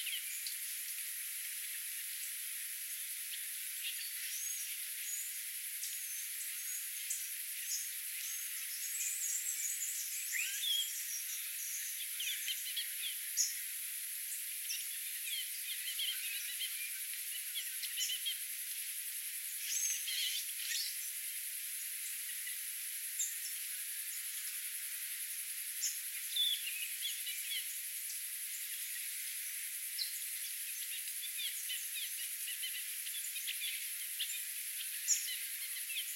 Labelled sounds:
Chestnut-breasted Chlorophonia (Chlorophonia pyrrhophrys)
- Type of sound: song